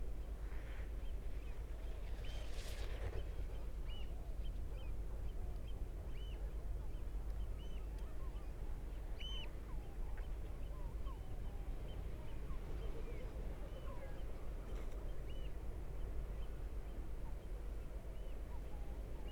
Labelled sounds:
Manx Shearwater (Puffinus puffinus)
- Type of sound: wing beats
- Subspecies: puffinus
- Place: Skokholm Island, Pembrokeshire, Wales, United Kingdom
- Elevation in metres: 30
- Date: 2016-05-22 00:31